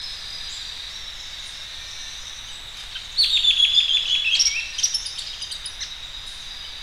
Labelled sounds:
Scaled Woodcreeper (Lepidocolaptes squamatus)
- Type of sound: call
- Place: Boa Nova humid area, Bahia, Brazil
- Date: 2004-02-05 09:00
- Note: ID certainty 50%. (Archiv. tape 308 side A track 10 seq. B)